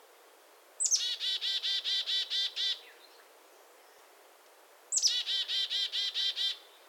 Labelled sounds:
Black-capped Chickadee (Poecile atricapillus)
- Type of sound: call
- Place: Manomet Bird Observatory, Manomet, Plymouth County, Massachusetts, United States
- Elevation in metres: 20
- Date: 2010-05-21
- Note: Scold call